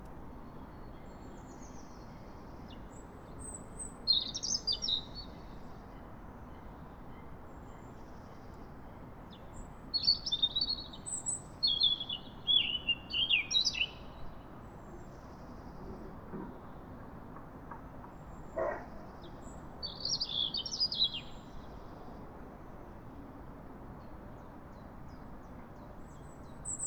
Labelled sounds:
European Robin (Erithacus rubecula)
- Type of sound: song
- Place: Berlin, Berlin, Germany
- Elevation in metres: 40
- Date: 2017-03-27 08:00
- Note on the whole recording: Blackcap-imitation at 00:11 - 00:13